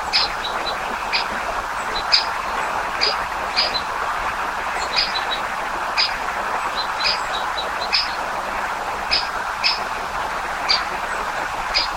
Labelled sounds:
Great Spotted Woodpecker (Dendrocopos major)
- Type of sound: call